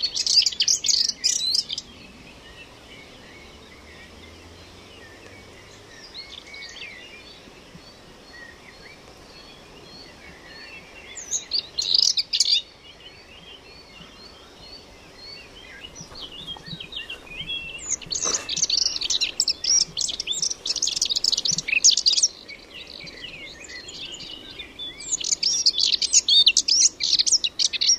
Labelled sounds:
Moltoni's Warbler (Curruca subalpina)
- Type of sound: song